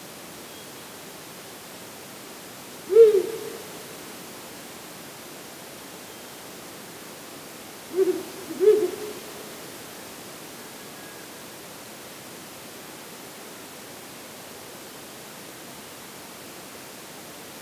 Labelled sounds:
Ural Owl (Strix uralensis)
- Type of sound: duet